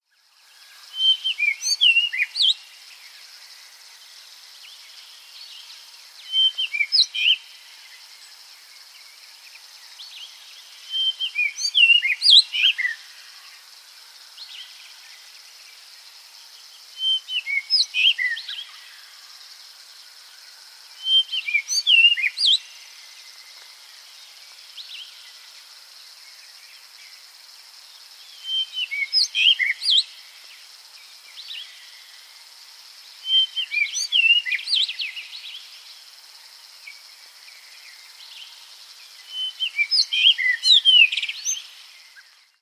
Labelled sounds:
Cape Rock Thrush (Monticola rupestris)
- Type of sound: song
- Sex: male
- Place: Assegaai Trails, Grahamstown, Western District, Eastern Cape, South Africa
- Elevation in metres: 260
- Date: 2022-01-19 08:27
- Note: Calling from the top of a tree near a large cliff face